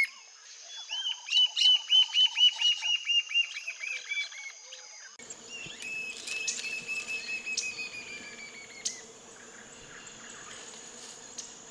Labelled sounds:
Narrow-billed Woodcreeper (Lepidocolaptes angustirostris)